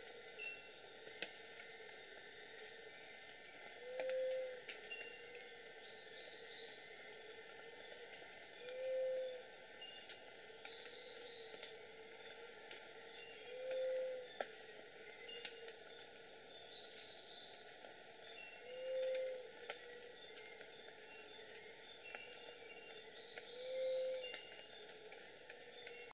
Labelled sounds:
Grey-fronted Dove (Leptotila rufaxilla)
- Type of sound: song